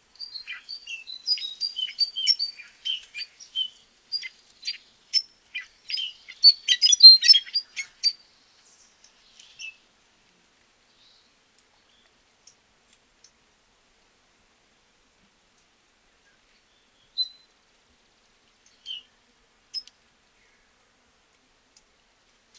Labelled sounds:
Sharpe's Starling (Poeoptera sharpii)
- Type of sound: call, song
- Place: Harenna Forest, Ethiopia
- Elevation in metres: 2100
- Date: 2015-01-02 12:15
- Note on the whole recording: natural vocalizations; song and calls from four birds near the top of a large tree in a cleared area amidst primary forest. The last few calls of the cut are given in flight